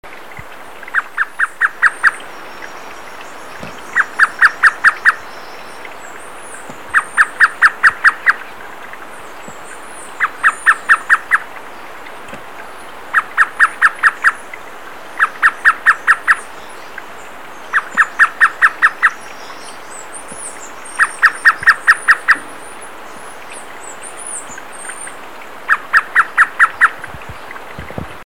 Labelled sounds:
Blackish Tapaculo (Scytalopus latrans)
- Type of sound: song
- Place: Rio Blanco, Majaz Mine, Piura, Peru
- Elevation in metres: 2600